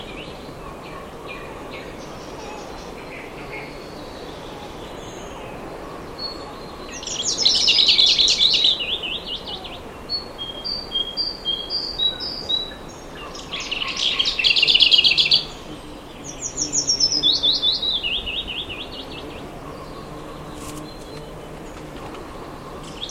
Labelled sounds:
Lesser Whitethroat (Curruca curruca)
- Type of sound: song
- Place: Läskär, Torö, Sweden
- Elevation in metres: 0
- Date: 2016-05-17 07:00
- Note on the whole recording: Switches between regular and unusual song type. Another recording of the same bird can be found in XC317651. This recording has been added to the recording set Aberrant Lesser whitethroat (Sylvia curruca) song type I